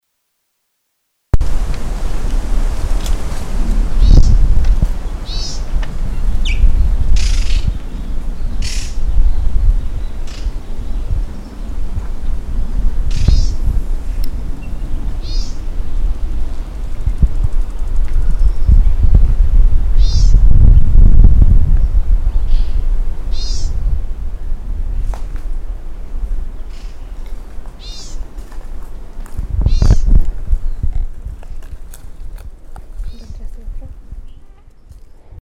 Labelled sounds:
White-lored Gnatcatcher (Polioptila albiloris)
- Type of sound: call
- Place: OTS station, Palo Verde National Park, Guanacaste Costa Rica, Costa Rica
- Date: 2009-05-16 8:36